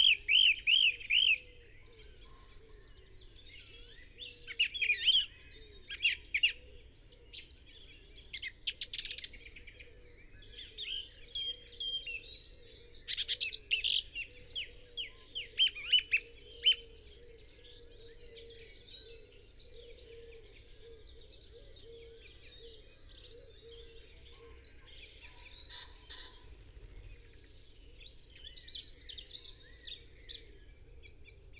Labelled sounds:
Song Thrush (Turdus philomelos)
- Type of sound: song